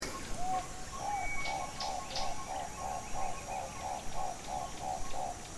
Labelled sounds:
Guinea Turaco (Tauraco persa)
- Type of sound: song
- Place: Mbam et Djerem National Park, main forest transect, ecotone savanna-forest, Cameroon
- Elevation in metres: 800
- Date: 2019-03-06 08:00
- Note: same males as XC468031. But 12 minutes later